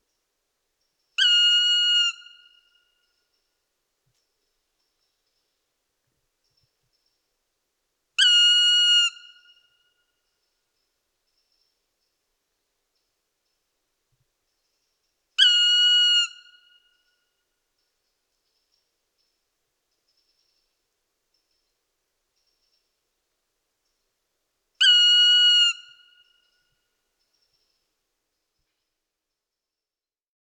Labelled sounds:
Black Woodpecker (Dryocopus martius)
- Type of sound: call